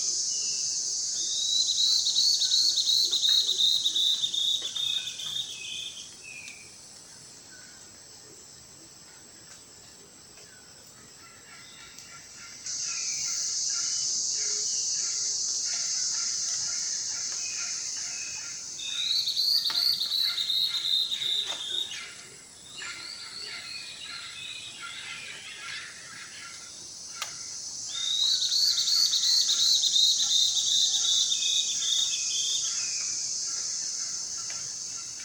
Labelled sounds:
Spotted Antbird (Hylophylax naevioides)
- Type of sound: song
- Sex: male
- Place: Pipeline Road, Soberania National Park, Panama
- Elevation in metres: 70
- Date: 2020-07-11 09:03
- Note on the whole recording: Closest antbird was an adult male; I didn't see the other one. Many little clicks were from rain dropping on leaves